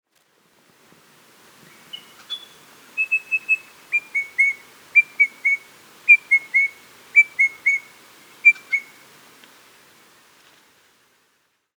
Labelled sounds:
Green Rosella (Platycercus caledonicus)
- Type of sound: call
- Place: Eugenana, Devonport City Council, Tasmania, Australia
- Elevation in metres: 30
- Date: 2019-09-10 09:30